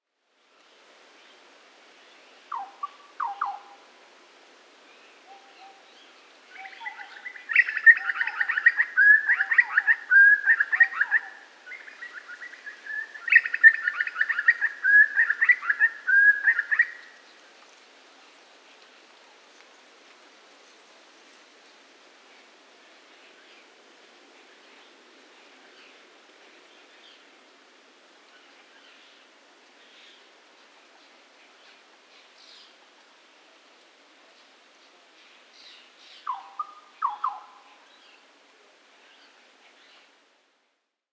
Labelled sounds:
Grey Butcherbird (Cracticus torquatus)
- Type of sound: song
- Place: Mount Moffatt, Maranoa Regional, Queensland, Australia
- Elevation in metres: 650
- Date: 2018-08-22 09:30